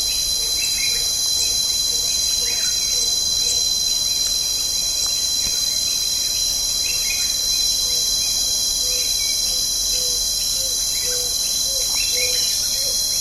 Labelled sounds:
Narina Trogon (Apaloderma narina)
- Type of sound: song